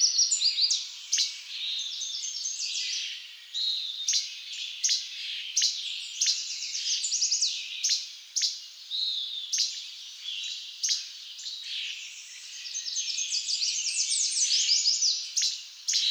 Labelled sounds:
Least Flycatcher (Empidonax minimus)